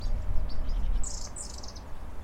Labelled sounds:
Long-tailed Tit (Aegithalos caudatus)
- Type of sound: call
- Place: Tarragonès (near Vilaseca), Tarragona, Cataluña, Spain
- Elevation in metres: 20
- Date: 2020-10-08 13:30